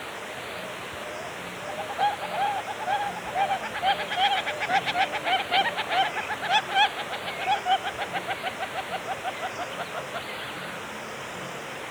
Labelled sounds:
Wattled Jacana (Jacana jacana)
- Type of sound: duet
- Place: Barragem de Sobradinho, Casa Nova, Bahia, Brazil
- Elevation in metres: 390
- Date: 1998-02-08 12:22